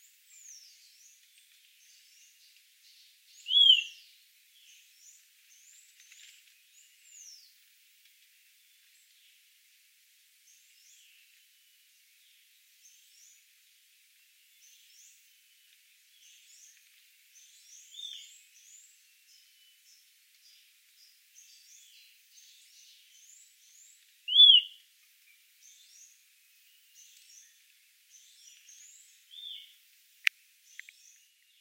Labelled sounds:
Ochre-fronted Antpitta (Grallaricula ochraceifrons)
- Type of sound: song